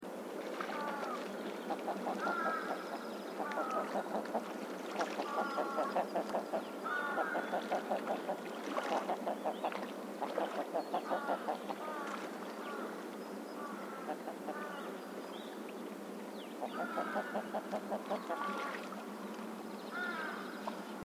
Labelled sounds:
Common Eider (Somateria mollissima)
- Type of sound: call
- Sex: female
- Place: Seawall, ME, United States
- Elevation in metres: 0
- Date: 2011-07-13